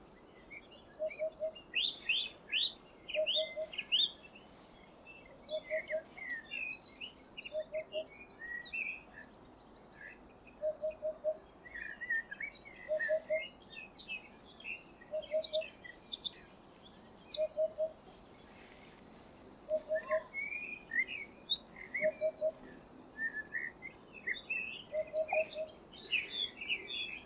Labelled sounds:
Eurasian Hoopoe (Upupa epops)
- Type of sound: song
- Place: Gosen-Neu Zittau, Berlin, Germany
- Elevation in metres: 30
- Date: 2023-05-04 06:10